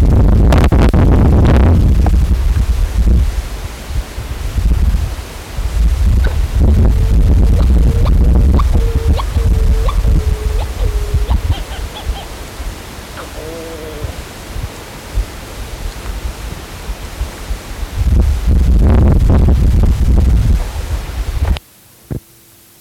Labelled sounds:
Hawaiian Petrel (Pterodroma sandwichensis)
- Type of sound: call